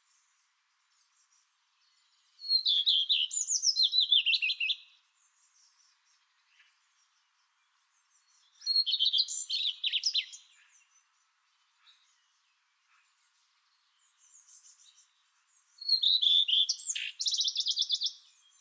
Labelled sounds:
Common Redstart (Phoenicurus phoenicurus)
- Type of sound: song